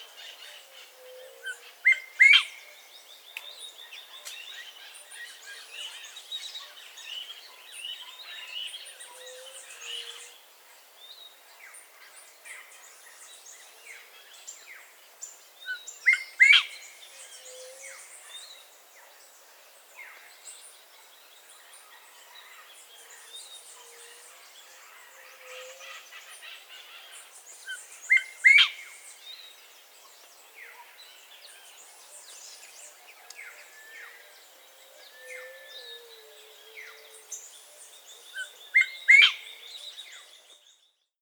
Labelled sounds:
Crested Bobwhite (Colinus cristatus)
- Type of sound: song